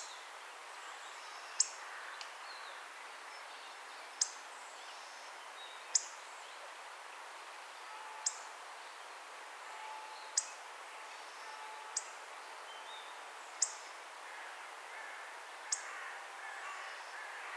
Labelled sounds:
Hawfinch (Coccothraustes coccothraustes)
- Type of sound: call